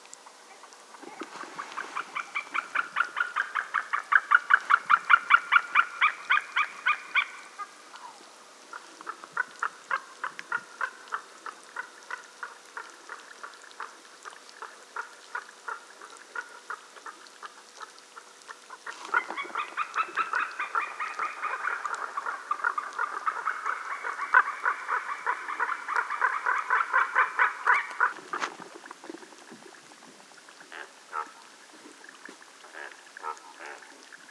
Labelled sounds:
White-tailed Eagle (Haliaeetus albicilla)
- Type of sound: alarm call, call, flight call
- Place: Karlsøy, Troms, Norway
- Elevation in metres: 750
- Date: 2018-04-14 06:00
- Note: Zoom F4 Telinga MK2 stereo, montane landscape